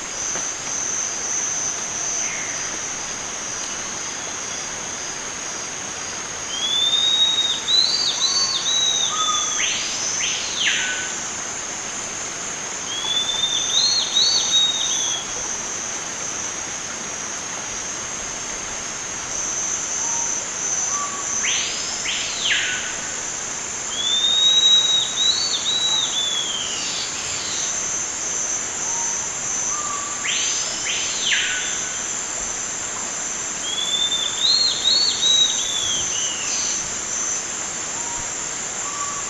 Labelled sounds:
Hairy-crested Antbird (Rhegmatorhina melanosticta)
- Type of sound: song